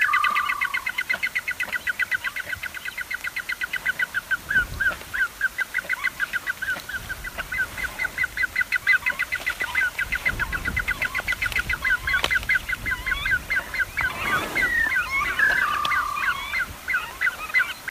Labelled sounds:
Flying Steamer Duck (Tachyeres patachonicus)